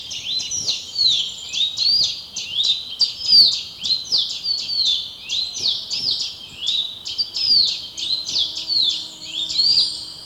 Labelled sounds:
Grey-headed Warbler (Myiothlypis griseiceps)
- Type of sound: duet, song
- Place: Cerro Negro, Monagas, Venezuela
- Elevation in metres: 1200
- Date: 1994-09-02
- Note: ID certainty 100%. (Archiv. tape 9 side B track 6 seq. B)